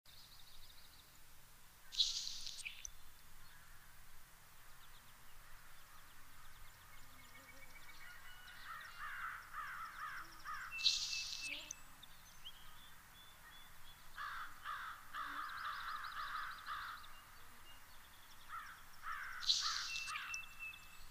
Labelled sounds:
Nelson's Sparrow (Ammospiza nelsoni)
- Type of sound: song
- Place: Mount Desert Island (near Southwest Harbor), Hancock County, Maine, United States
- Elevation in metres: 0
- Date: 2021-07-09 06:21